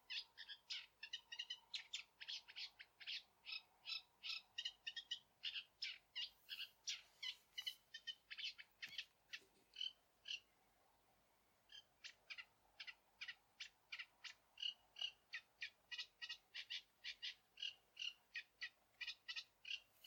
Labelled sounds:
Eurasian Reed Warbler (Acrocephalus scirpaceus)
- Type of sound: song